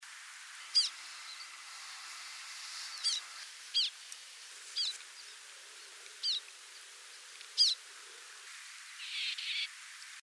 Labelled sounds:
White-winged Snowfinch (Montifringilla nivalis)
- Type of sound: call
- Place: Khinaliq, Quba, Azerbaijan
- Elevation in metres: 2200
- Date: 2022-02-28 08:30